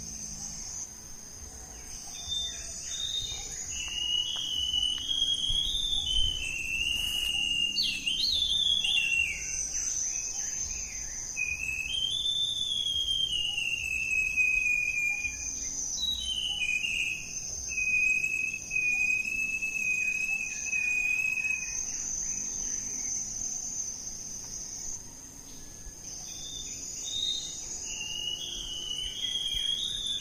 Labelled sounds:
Black Shama (Copsychus cebuensis)
- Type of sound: song